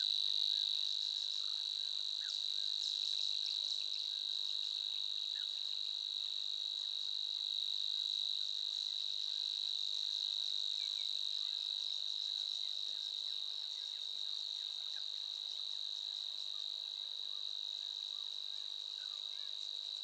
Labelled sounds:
Savi's Warbler (Locustella luscinioides)
- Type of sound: song